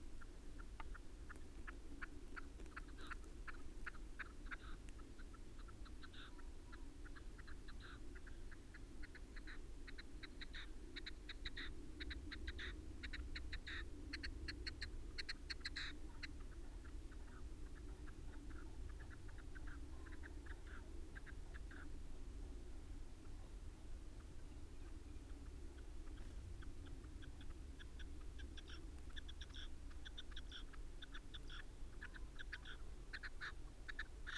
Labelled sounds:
Red-legged Partridge (Alectoris rufa)
- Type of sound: call
- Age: adult
- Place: Ryedale District(near Helperthorpe), North Yorkshire, England, United Kingdom
- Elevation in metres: 80
- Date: 2020-12-31 08:11
- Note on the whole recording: Red-legged partridge call ... dpa 4060s in parabolic to MixPre3 ... not edited ... background noise